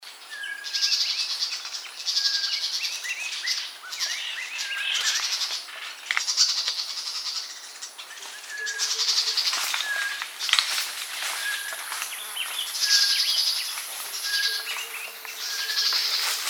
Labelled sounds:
Helmet Vanga (Euryceros prevostii)
- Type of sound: call
- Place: Masoala National Park, Madagascar
- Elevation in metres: 20
- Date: 2010-11-18 15:44
- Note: Sorry for the poor cut, I was with some rather excited birders at the time. The vanga is the soft warbling whistle at about 1600 Hz. Human voices edited out